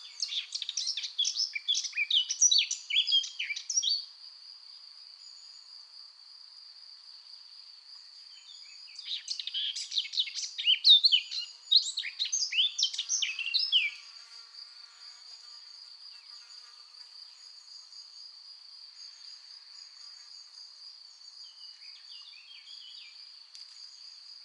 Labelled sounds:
Eurasian Blackcap (Sylvia atricapilla)
- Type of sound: song